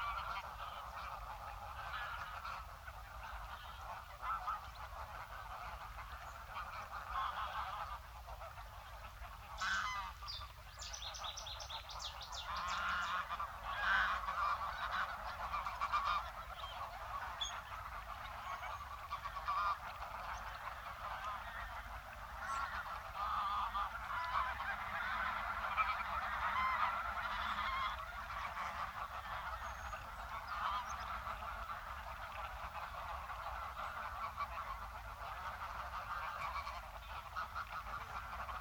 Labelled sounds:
Greylag Goose (Anser anser)